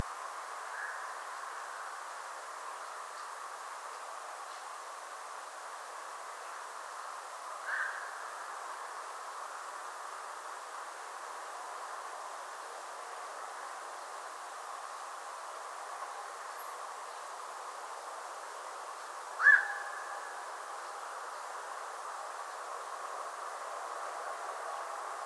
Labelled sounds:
Black-crowned Night Heron (Nycticorax nycticorax)
- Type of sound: flight call
- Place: Maarn, Utrechtse Heuvelrug, Utrecht, Netherlands
- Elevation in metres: 10
- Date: 2018-08-02 03:30